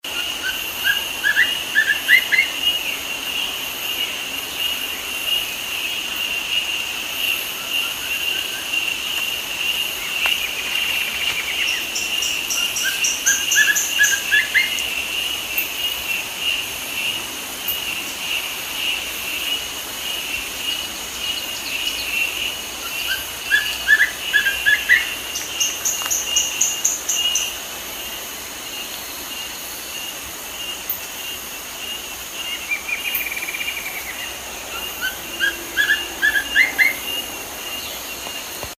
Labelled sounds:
Wing-barred Piprites (Piprites chloris)
- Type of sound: song
- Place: Sendero Macuco, Parque Nacional Iguazú, Misiones, Argentina
- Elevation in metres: 190
- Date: 2016-12-21 13:30